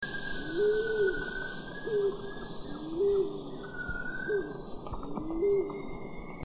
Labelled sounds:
Scaled Pigeon (Patagioenas speciosa)
- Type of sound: song
- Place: RPPN Estação Veracel, Porto Seguro, Bahia, Brazil
- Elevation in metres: 90
- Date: 2017-04-04 07:00
- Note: FCF2051 - Fonoteca Casa da Floresta